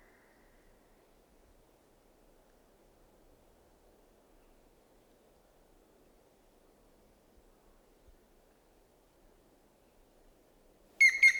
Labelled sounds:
Grey-headed Woodpecker (Picus canus)
- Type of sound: song